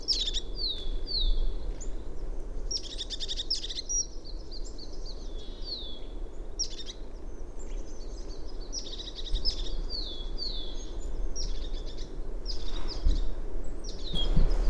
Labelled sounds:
European Crested Tit (Lophophanes cristatus)
- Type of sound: song
- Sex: male
- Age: adult
- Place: Ljungsjömåla, Blekinge län, Sweden
- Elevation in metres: 120
- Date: 2022-03-07 09:45